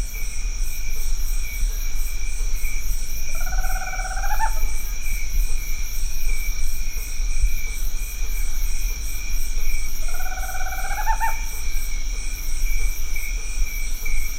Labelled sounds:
Tropical Screech Owl (Megascops choliba)
- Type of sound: song